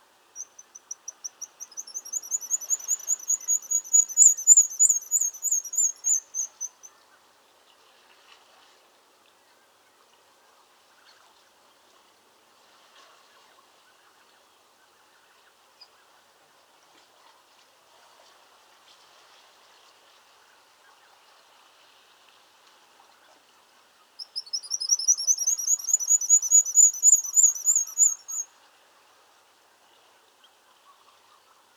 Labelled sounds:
Black Guillemot (Cepphus grylle)